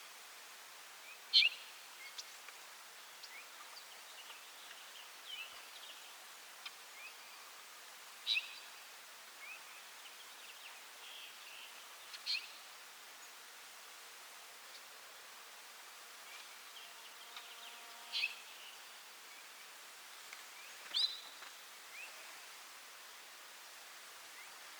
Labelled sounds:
Hooded Oriole (Icterus cucullatus)
- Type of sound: call